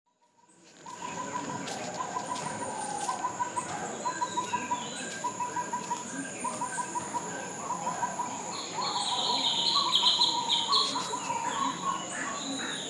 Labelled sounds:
Crimson-fronted Barbet (Psilopogon rubricapillus)
- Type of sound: call
- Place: Ratnapura, Ratnapura, Sabaragamuwa Province, Sri Lanka
- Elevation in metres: 50
- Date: 2021-05-15 09:00